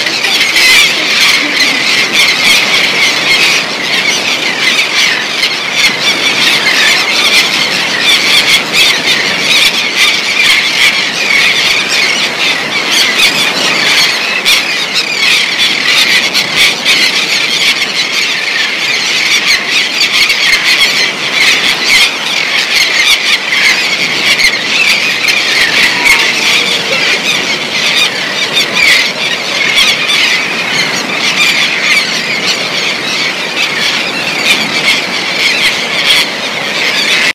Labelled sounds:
Cabot's Tern (Thalasseus acuflavidus)